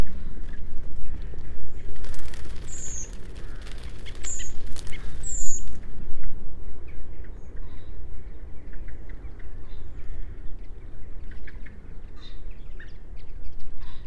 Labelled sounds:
Redwing (Turdus iliacus)
- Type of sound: call, flight call
- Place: Ryedale District (near West Lutton), North Yorkshire, England, United Kingdom
- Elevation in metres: 100
- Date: 2016-12-09 08:27
- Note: Redwing calls ... not filtered ... parabolic ... background noise